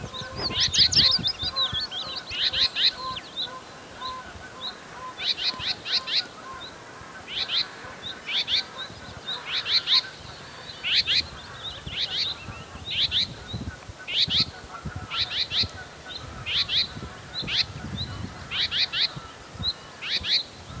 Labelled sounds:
Common Whitethroat (Curruca communis)
- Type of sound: call
- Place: Kalmthout, Antwerpen, Vlaanderen, Belgium
- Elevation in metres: 20
- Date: 2021-05-01 00:00